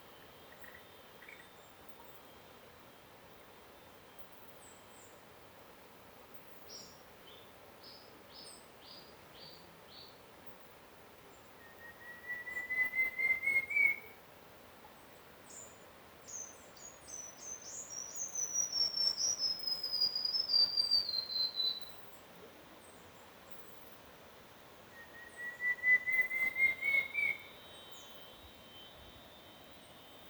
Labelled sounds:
Speckle-breasted Antpitta (Cryptopezus nattereri)
- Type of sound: song